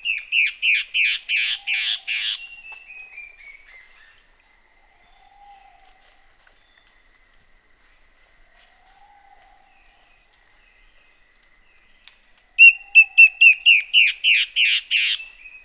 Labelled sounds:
Imeri Warbling Antbird (Hypocnemis flavescens)
- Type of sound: song